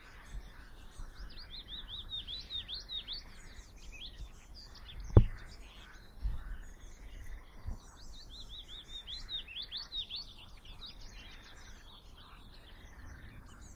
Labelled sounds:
Willow Warbler (Phylloscopus trochilus)
- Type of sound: song